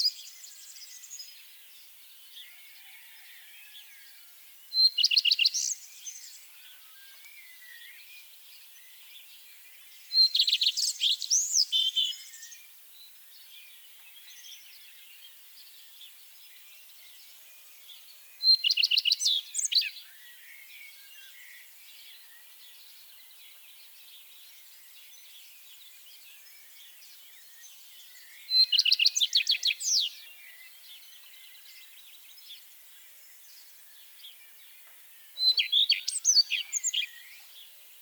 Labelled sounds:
Common Redstart (Phoenicurus phoenicurus)
- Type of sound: song